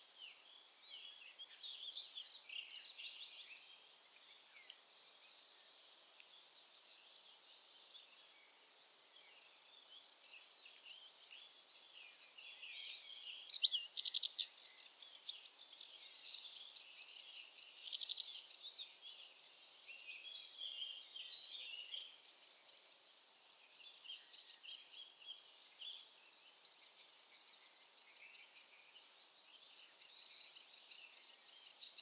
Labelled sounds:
Eurasian Penduline Tit (Remiz pendulinus)
- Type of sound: song